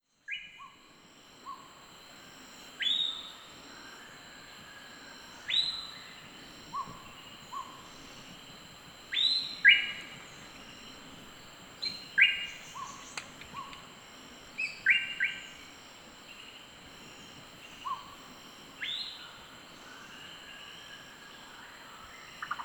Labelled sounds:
Greater Racket-tailed Drongo (Dicrurus paradiseus)
- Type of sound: song
- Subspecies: hypoballus
- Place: Kubah National Park, Frog Pond area, Sarawak, Malaysia
- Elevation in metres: 300
- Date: 2018-06-24 09:26